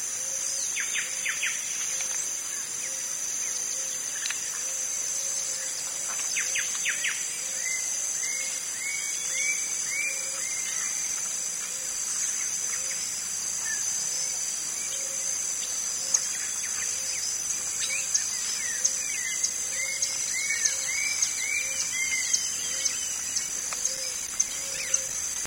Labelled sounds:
White-eyed Attila (Attila bolivianus)